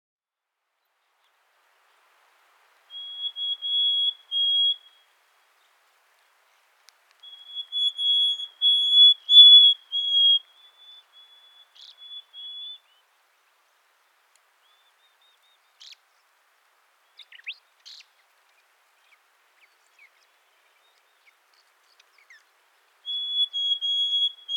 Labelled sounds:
Pied Honeyeater (Certhionyx variegatus)
- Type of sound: song
- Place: Stud Creek, Sturt National Park, New South Wales, Australia
- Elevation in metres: 120
- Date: 2020-08-28 08:00